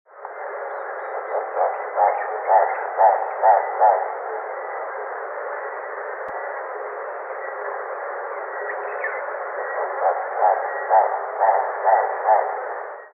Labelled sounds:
Hartlaub's Turaco (Tauraco hartlaubi)
- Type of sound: call
- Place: Langata, Nairobi, Kenya
- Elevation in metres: 1810
- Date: 2014-10-30 07:40